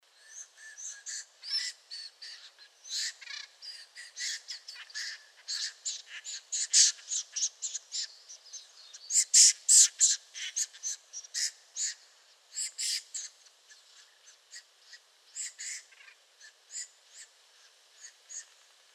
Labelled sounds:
Acorn Woodpecker (Melanerpes formicivorus)
- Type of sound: begging call, call
- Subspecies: formicivorus
- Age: juvenile
- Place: Road to Santa Rosa at km 243 on Hwy 16, Sonora, Mexico
- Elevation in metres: 1000
- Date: 2018-07-29 11:34
- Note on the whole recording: calls of family group, fledged juveniles (begging I guess), three birds together on a horizontal snag, including an adult